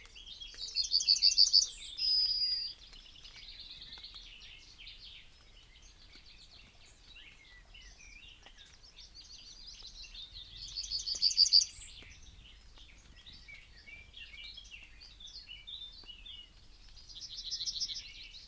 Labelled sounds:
Yellowhammer (Emberiza citrinella)
- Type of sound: song